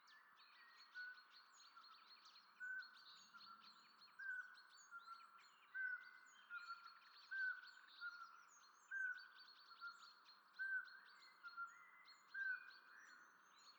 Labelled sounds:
Eurasian Pygmy Owl (Glaucidium passerinum)
- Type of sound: song
- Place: Bellefontaine, Jura, Bourgogne-Franche-Comté, France
- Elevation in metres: 1200
- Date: 2019-04-17 10:00